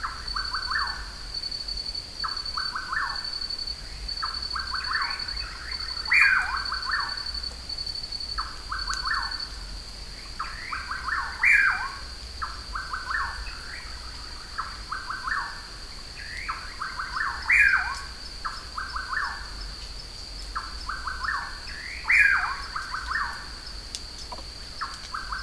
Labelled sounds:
Pauraque (Nyctidromus albicollis)
- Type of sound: song